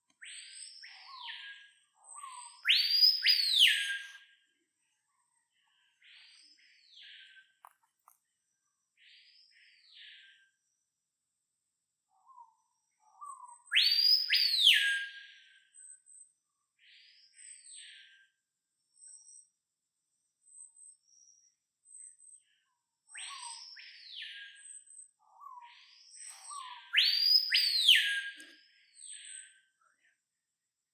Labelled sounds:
Screaming Piha (Lipaugus vociferans)
- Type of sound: song
- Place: Regina, Arrondissement of Cayenne, French Guiana
- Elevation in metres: 70
- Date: 2019-11-18 11:27